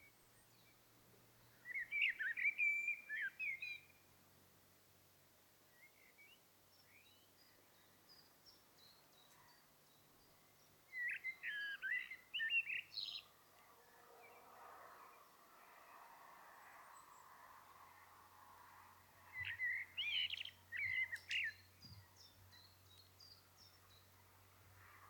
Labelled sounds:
Common Blackbird (Turdus merula)
- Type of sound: song